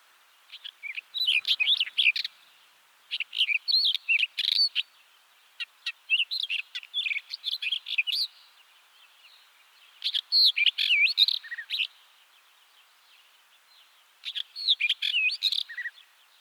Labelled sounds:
Black Wheatear (Oenanthe leucura)
- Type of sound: song